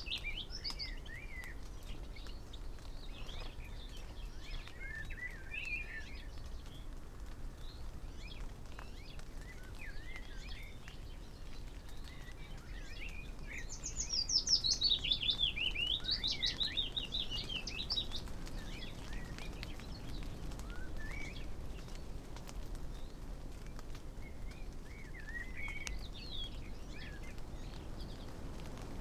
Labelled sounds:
Willow Warbler (Phylloscopus trochilus)
- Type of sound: song